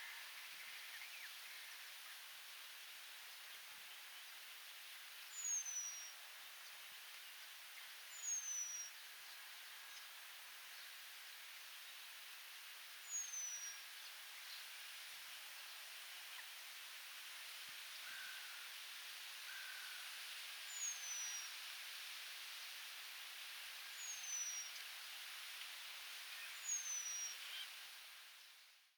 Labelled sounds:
Eurasian Penduline Tit (Remiz pendulinus)
- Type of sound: call